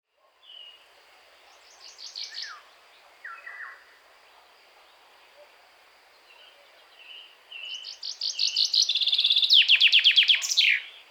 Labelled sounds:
Common Chaffinch (Fringilla coelebs)
- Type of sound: song
- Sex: male
- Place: Gmina Szydłowo (near Garlino), Mława County, Masovian Voivodeship, Poland
- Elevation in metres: 140
- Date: 2014-05-17 18:00
- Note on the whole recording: This is part of the recording/soundscape XC329703